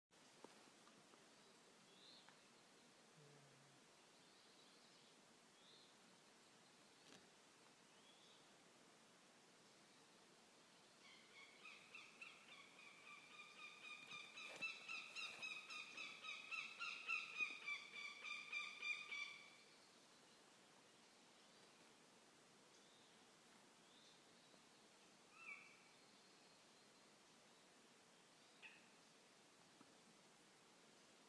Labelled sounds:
Northern Goshawk (Accipiter gentilis)
- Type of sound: call
- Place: Nye County, Nevada, United States
- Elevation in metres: 3100
- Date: 2015-07-06 17:30